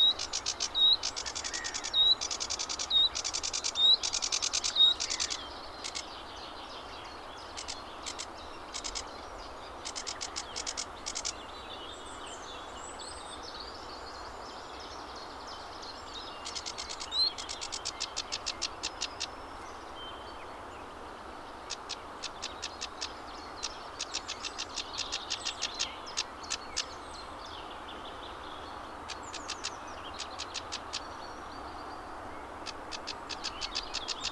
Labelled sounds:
Sedge Warbler (Acrocephalus schoenobaenus)
- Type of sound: song